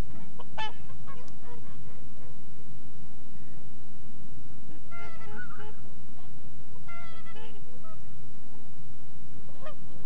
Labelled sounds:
Whooper Swan (Cygnus cygnus)
- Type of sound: nocturnal flight call